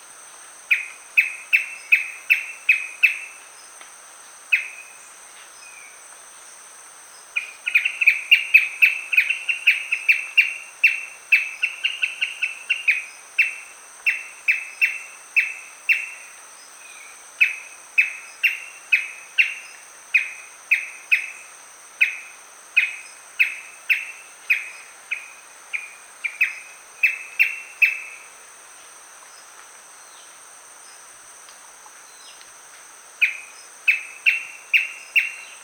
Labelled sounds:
Choco Sirystes (Sirystes albogriseus)
- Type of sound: call?